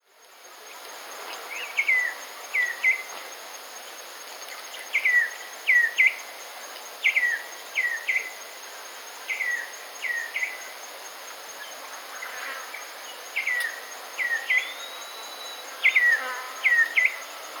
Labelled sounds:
African Emerald Cuckoo (Chrysococcyx cupreus)
- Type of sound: song
- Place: Ruaha Hilltop Lodge, Iringa Region, Tanzania
- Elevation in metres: 1000
- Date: 2018-12-31 19:00